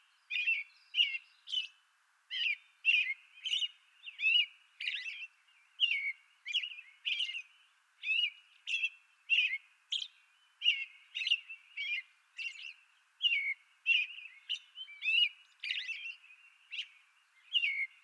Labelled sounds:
American Robin (Turdus migratorius)
- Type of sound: dawn song